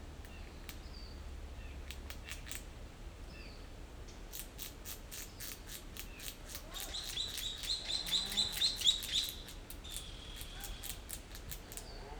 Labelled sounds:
Nuttall's Woodpecker (Dryobates nuttallii)
- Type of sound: call
- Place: Ripon, San Joaquin County, California, United States
- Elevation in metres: 20
- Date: 2015-06-03 09:27
- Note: This 12 second recording documents two vocalizations of Nuttall's Woodpeckers (age and sex not determined; possibly two individuals) . Also on this recording are a call of an adult White-breasted Nuthatch (sex not determined), a call of an adult Black Phoebe (sex not determined), and a chewing sound of an adult Western Gray Squirrel. This gray squirrel was chewing through the shell of a green California Walnut nut. This recording was made with an iPhone 5s with the built-in microphone and Røde Rec application. This recording has not been modified or edited